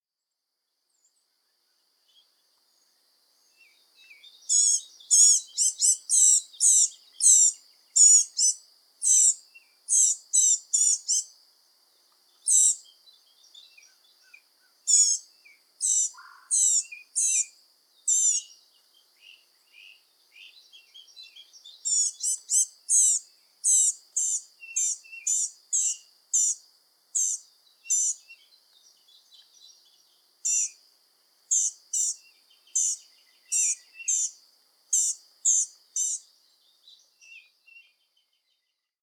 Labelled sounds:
Blue-grey Gnatcatcher (Polioptila caerulea)
- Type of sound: alarm call, call
- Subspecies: caerulea
- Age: adult
- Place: Skidaway Island, Chatham County, GA USA, United States
- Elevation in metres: 4
- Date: 2021-05-23 07:30
- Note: Catching a recording of a single indiviual of this common breeding bird has been elusive